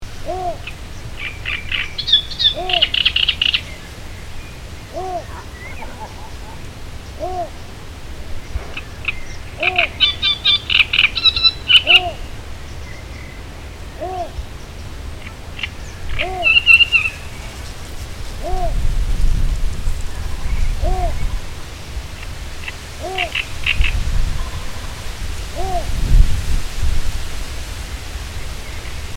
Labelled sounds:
Little Bittern (Ixobrychus minutus)
- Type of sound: song
- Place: Zevenhuizen, Zuid-Holland, Netherlands
- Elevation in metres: 0
- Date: 2009-06-17 20:00
- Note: Sorry for the wind